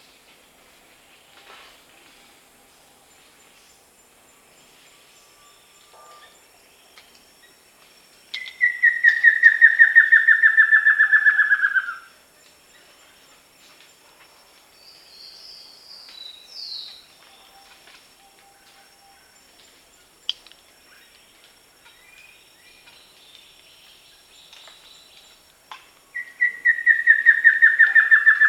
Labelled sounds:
Scarlet-rumped Trogon (Harpactes duvaucelii)
- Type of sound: song